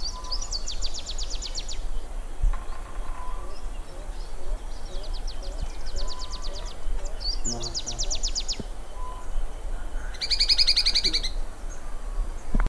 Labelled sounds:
Abyssinian Woodpecker (Dendropicos abyssinicus)